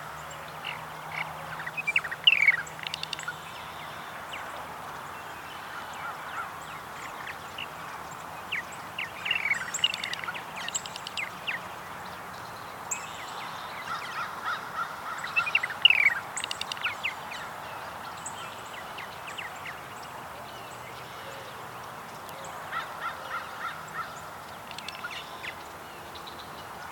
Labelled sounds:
Purple Martin (Progne subis)
- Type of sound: song